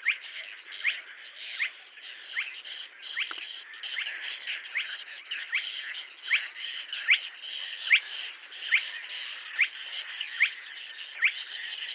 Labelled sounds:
Spotted Crake (Porzana porzana)
- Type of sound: song